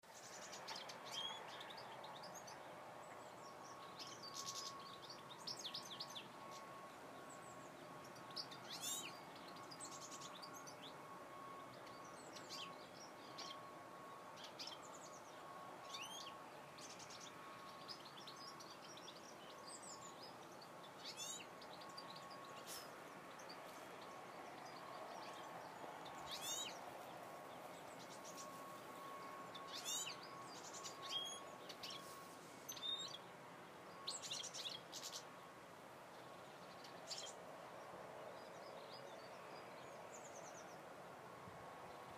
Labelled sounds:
European Goldfinch (Carduelis carduelis)
- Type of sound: song
- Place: Rochford District (near Great Wakering), Essex, England, United Kingdom
- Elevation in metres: 0
- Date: 2017-03-01 14:00